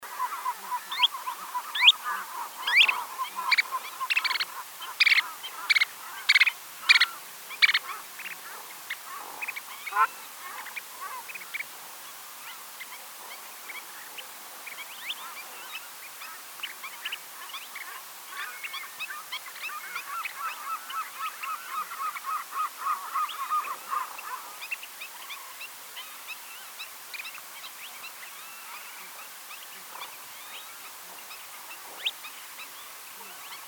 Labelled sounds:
Kentish Plover (Charadrius alexandrinus)
- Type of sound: flight call
- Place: Bayankhongor, Mongolia
- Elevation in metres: 1300
- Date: 2018-06-14 09:21